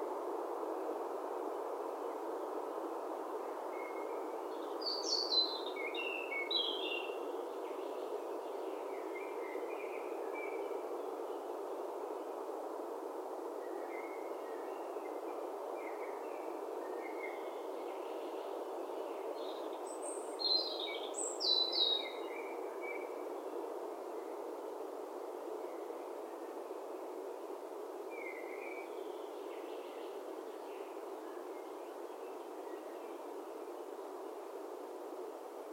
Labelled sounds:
European Robin (Erithacus rubecula)
- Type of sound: song